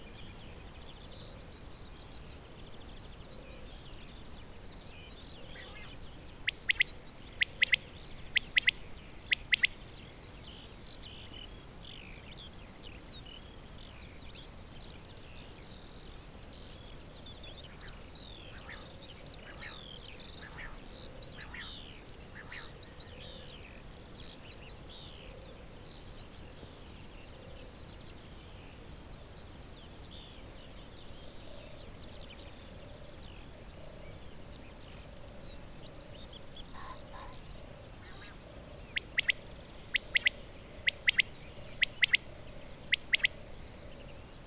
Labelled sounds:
Common Quail (Coturnix coturnix)
- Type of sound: song